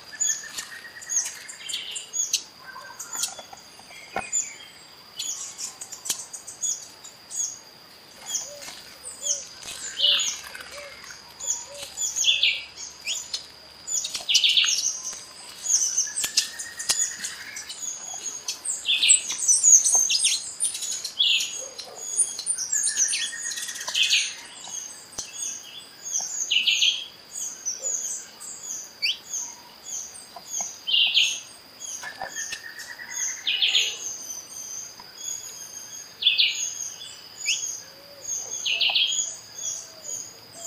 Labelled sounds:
Chestnut-vented Conebill (Conirostrum speciosum)
- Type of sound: call, song
- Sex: male
- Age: adult
- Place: Reserva do Setor Sítio de Recreio Caraíbas-Goiânia, Goiás, Brazil
- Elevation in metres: 750
- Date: 2022-02-18 7:26